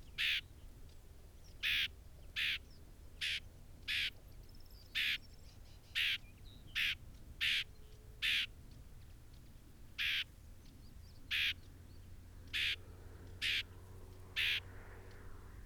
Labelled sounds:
Common Whitethroat (Curruca communis)
- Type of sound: call